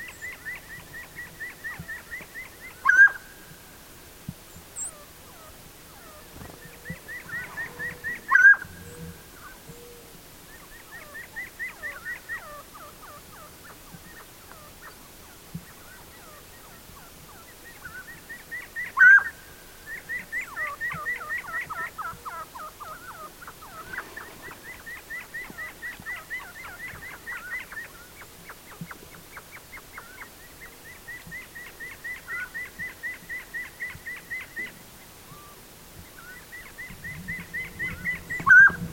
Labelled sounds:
Mountain Quail (Oreortyx pictus)
- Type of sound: call